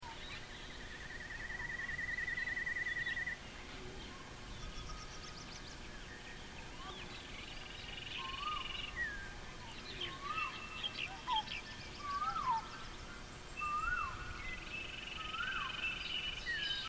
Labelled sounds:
Common Iora (Aegithina tiphia)
- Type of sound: call, song
- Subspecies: cambodiana
- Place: Western Siem Pang area 2, Cambodia
- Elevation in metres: 70
- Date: 2011-02-16 07:30